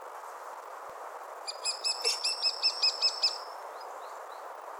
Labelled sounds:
Lesser Spotted Woodpecker (Dryobates minor)
- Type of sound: flight call
- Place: Vijfhoek Diemen, Netherlands
- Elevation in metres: 0
- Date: 2020-11-03 09:43